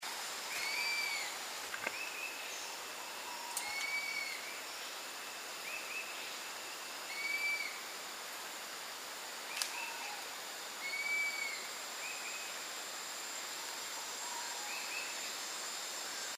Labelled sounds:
Dusky-capped Flycatcher (Myiarchus tuberculifer)
- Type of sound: call
- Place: Brownsweg, Brokopondo, Suriname
- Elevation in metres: 500
- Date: 2017-11-14 10:45
- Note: At first an unknown bird in the canopy or subcanopy at Brownsberg, but now I think it was rusty-margined flycatcher. Update: it was re-identified by Peter Boesman as dusky-capped flycathcer (thanks Peter)